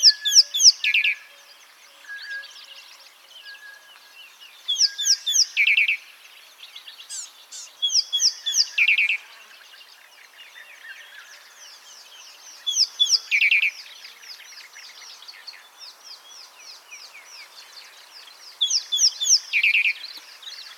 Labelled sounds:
Rattling Cisticola (Cisticola chiniana)
- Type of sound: song